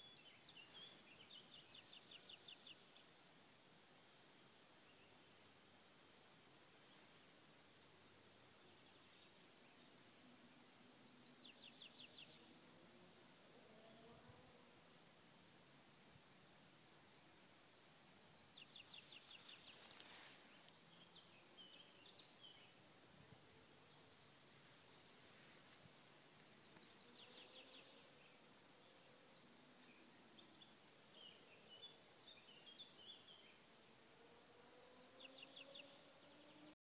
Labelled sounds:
Tree Pipit (Anthus trivialis)
- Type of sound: song